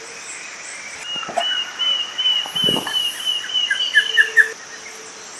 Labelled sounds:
Rufous-tailed Jacamar (Galbula ruficauda)
- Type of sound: song
- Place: Aparecida de Goiânia, Viveiro Madeira Real, Goiás, Brazil
- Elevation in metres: 750
- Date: 2022-03-26 8:13